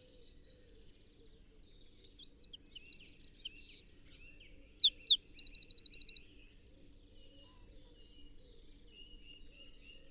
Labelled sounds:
Eurasian Wren (Troglodytes troglodytes)
- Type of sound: song